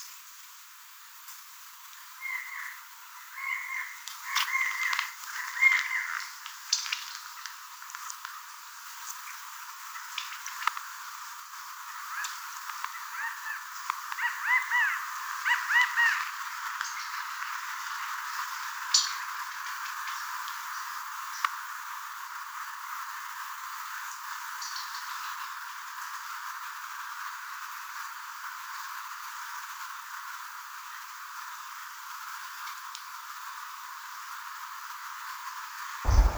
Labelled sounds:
California Quail (Callipepla californica)